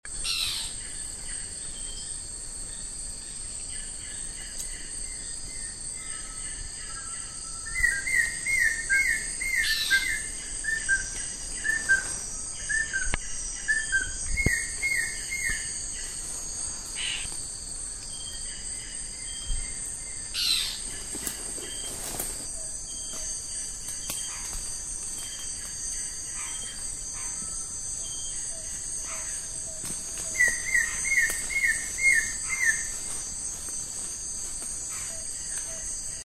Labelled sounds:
White-shouldered Antbird (Percnostola melanoceps)
- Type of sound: song
- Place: Orellana, Ecuador
- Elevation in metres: 240
- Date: 2012-12-20 17:30